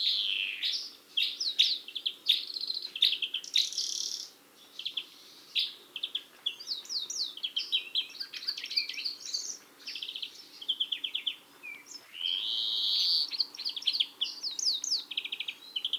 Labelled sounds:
European Greenfinch (Chloris chloris)
- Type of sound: song